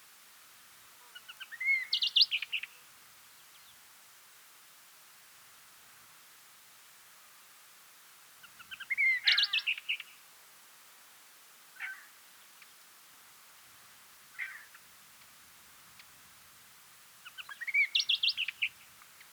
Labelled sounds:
Layard's Warbler (Curruca layardi)
- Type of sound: song